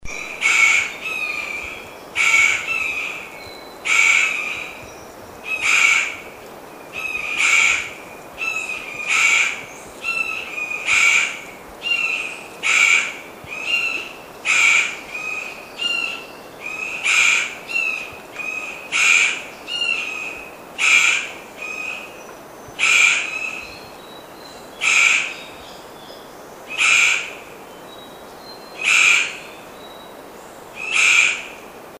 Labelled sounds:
Chestnut Forest Rail (Rallicula rubra)
- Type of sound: call
- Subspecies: klossi
- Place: Lake Habbema trek, Snow Mountains, Papua, Indonesia
- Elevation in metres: 2700
- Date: 2008-08-12 07:13